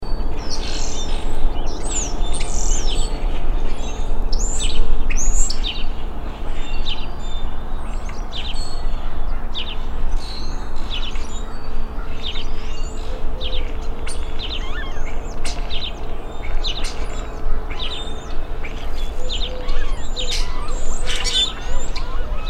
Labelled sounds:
Common Starling (Sturnus vulgaris)